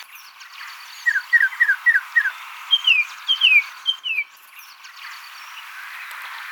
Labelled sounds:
Spotted Palm Thrush (Cichladusa guttata)
- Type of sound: song
- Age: adult
- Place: Borena, Oromia, Ethiopia
- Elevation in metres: 1400
- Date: 2019-10-30 07:00
- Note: Calls from a single individual